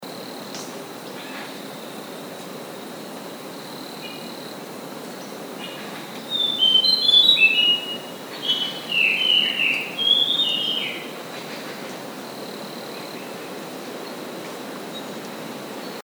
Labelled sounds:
Lesser Ground Robin (Amalocichla incerta)
- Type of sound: song
- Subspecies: incerta
- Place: Arfak Mountains, near Mokwan Village, West Papua, Indonesia
- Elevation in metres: 1600
- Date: 2013-08-06 09:49